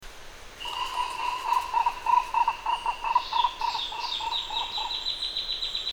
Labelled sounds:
Green Ibis (Mesembrinibis cayennensis)
- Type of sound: call
- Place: Collpa Chuncho, Tampopata, Madre de Dios, Peru
- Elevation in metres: 200
- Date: 2011-04-09 08:10
- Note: natural vocalization; calls from a flushing bird